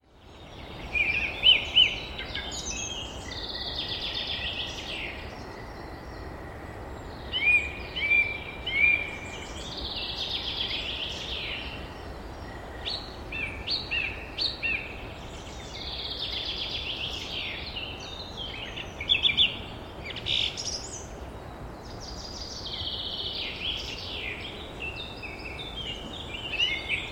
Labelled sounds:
Song Thrush (Turdus philomelos)
- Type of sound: song
- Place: Berlin, Berlin, Germany
- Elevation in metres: 70
- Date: 2000-02-18 00:00